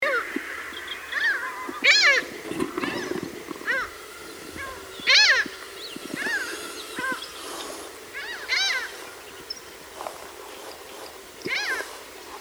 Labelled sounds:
Mediterranean Gull (Ichthyaetus melanocephalus)
- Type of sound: flight call
- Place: Partnership J.P. Baelde and B.C.M. Baelde-Hessels (near Werkendam), Werkendam, Noord-Brabant, Netherlands
- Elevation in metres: 0
- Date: 2019-06-16 18:00